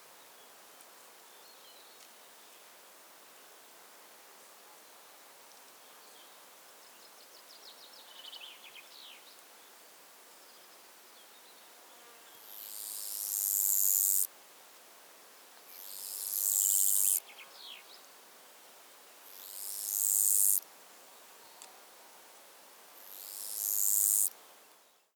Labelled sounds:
Stenobothrus nigromaculatus
- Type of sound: calling song